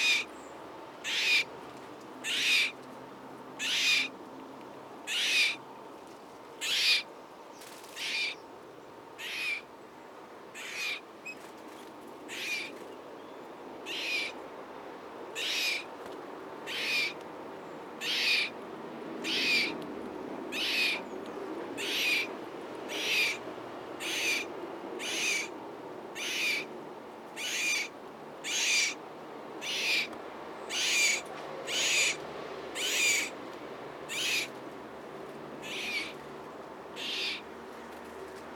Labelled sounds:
Eurasian Bullfinch (Pyrrhula pyrrhula)
- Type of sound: begging call